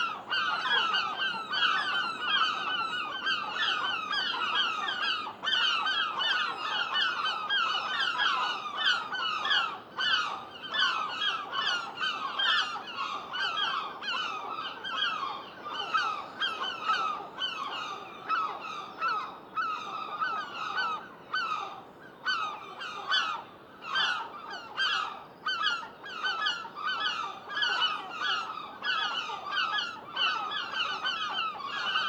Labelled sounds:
European Herring Gull (Larus argentatus)
- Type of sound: call